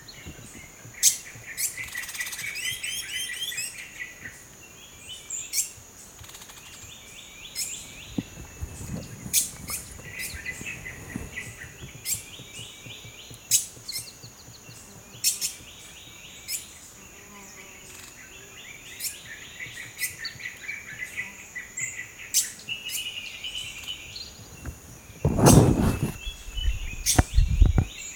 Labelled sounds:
Crested Malimbe (Malimbus malimbicus)